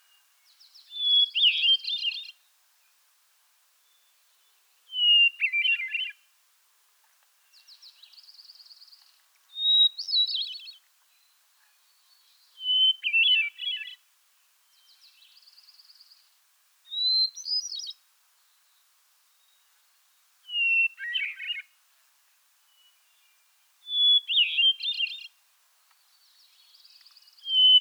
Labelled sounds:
Hermit Thrush (Catharus guttatus)
- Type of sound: song